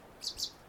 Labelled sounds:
Sudan Golden Sparrow (Passer luteus)
- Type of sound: call
- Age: adult
- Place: Arrondissement de Quimper (near Île de Sein), Finistere, Brittany, France
- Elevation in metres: 0
- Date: 2023-09-11 09:30